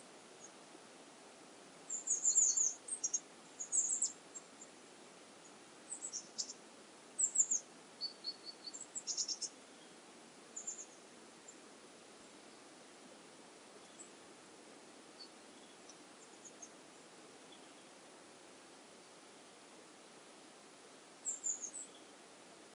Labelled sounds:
European Crested Tit (Lophophanes cristatus)
- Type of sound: call